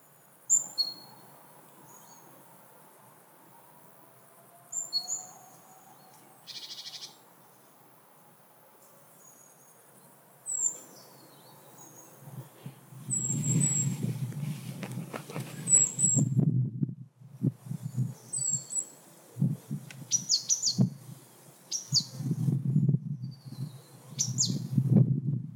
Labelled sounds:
Great Tit (Parus major)
- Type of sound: call